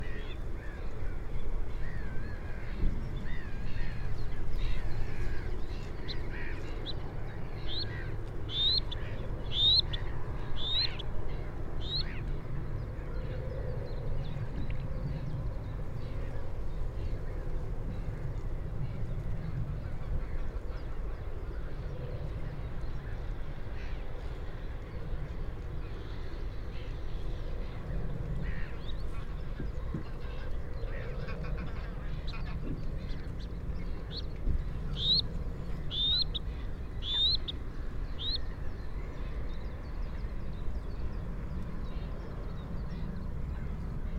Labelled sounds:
Black-necked Grebe (Podiceps nigricollis)
- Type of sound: song
- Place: Réserve Naturelle Du Haut Geer (near Geer), Liège, Wallonie, Belgium
- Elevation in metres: 130
- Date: 2023-03-29 12:00